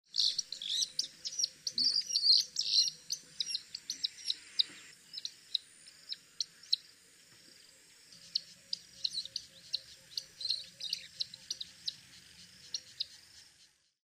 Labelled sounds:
Pied Kingfisher (Ceryle rudis)
- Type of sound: call
- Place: Mopani area, Kruger National Park, Limpopo, South Africa
- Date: 2013-02-09 18:00